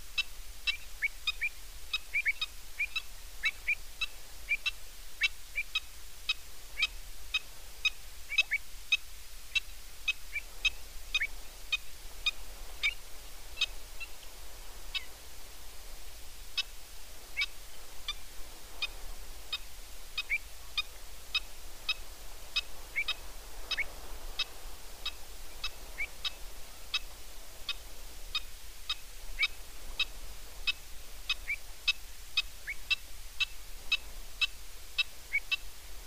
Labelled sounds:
Black-winged Stilt (Himantopus himantopus)
- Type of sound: call